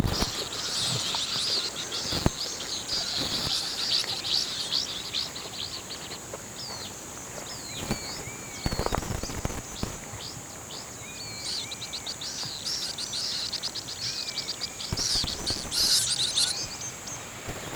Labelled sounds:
Mottled Swift (Tachymarptis aequatorialis)
- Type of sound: flight call
- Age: adult
- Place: Hells Gate National Park (near Sulmac Village), Naivasha, Nakuru County, Kenya
- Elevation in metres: 1900
- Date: 2023-06-13 06:30